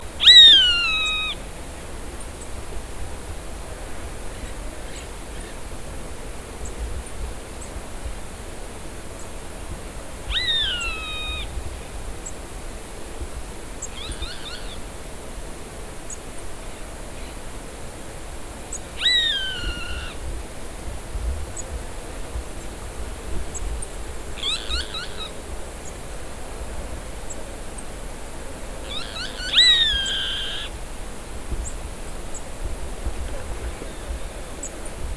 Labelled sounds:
Roadside Hawk (Rupornis magnirostris)
- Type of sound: call
- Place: Panga Research Station, Minas Gerais, Brazil
- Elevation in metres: 700
- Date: 2011-05-16 17:00
- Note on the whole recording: up in a tree